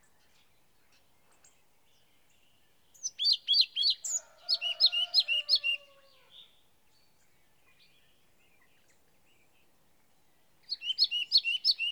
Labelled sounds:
European Pied Flycatcher (Ficedula hypoleuca)
- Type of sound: song